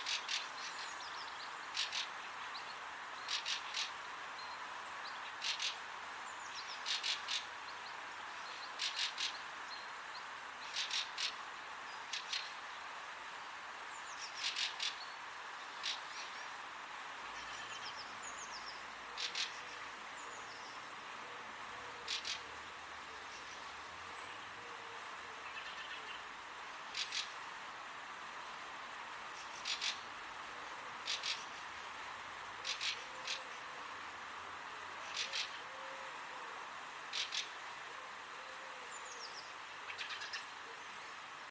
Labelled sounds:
Fieldfare (Turdus pilaris)
- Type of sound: call